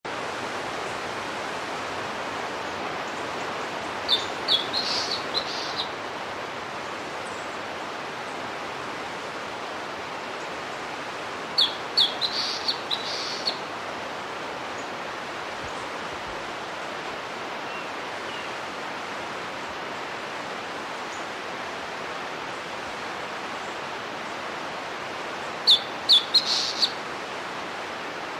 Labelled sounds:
Streak-headed Antbird (Drymophila striaticeps)
- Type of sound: song
- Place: RNA El Colibrí del Sol, Páramo de Frontino, Antioquia, Colombia
- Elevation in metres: 2800
- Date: 2007-06-27
- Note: response to playback of its own call